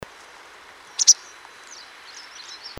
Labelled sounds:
White Wagtail (Motacilla alba)
- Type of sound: flight call
- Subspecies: ocularis
- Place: Thimphu Sewage Ponds, Thimphu, Bhutan
- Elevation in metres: 2300
- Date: 2019-11-03 11:39
- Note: A single bird, grey-backed with a dark eyeline, possibly therefore ssp ocularis